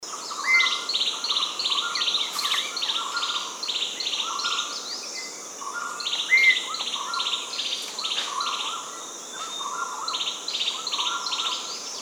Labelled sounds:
White-cheeked Laughingthrush (Pterorhinus vassali)
- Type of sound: call
- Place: east of Ho Tuyen Lam Lake, Dalat Plateau, Lam Ha District, Lâm Đồng, Vietnam
- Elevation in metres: 1500
- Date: 2014-03-08 07:36
- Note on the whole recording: Calls from feeding flock